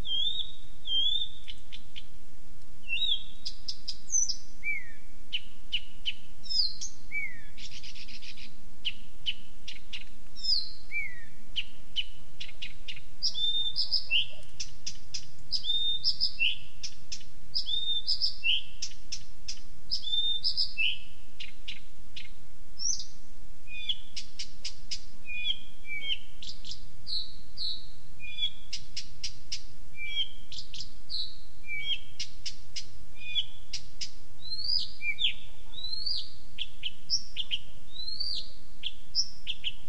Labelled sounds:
Blyth's Reed Warbler (Acrocephalus dumetorum)
- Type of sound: song